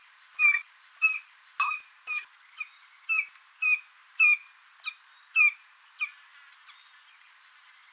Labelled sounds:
Common Buzzard (Buteo buteo)
- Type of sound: flight call
- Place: Monte Bottigli, Province of Grosseto, Tuscany, Italy
- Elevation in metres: 50
- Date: 2011-05-01 15:00